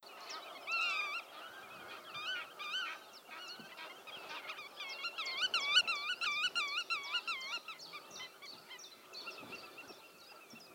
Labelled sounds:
Black-tailed Godwit (Limosa limosa)
- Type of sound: flight call
- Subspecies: limosa
- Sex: male
- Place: Lexmond, Vijfheerenlanden, Zuid-Holland, Netherlands
- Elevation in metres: 0
- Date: 2020-04-05 10:35